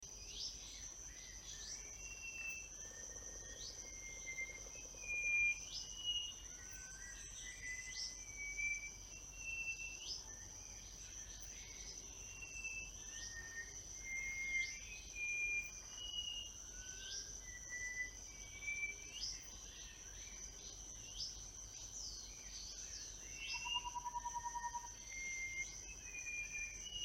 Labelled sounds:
Sooty-capped Babbler (Malacopteron affine)
- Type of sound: song
- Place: Taman Negara national park, Malaysia
- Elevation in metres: 110
- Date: 2018-08-04 06:23